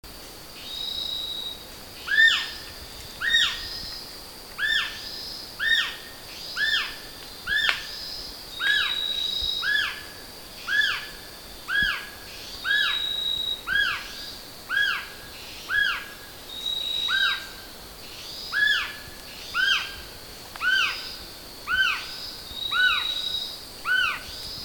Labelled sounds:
Hodgson's Frogmouth (Batrachostomus hodgsoni)
- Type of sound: call
- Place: KM21, Doi Angkhang, Chiang Mai, Thailand
- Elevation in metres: 1800
- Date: 2014-03-01 18:40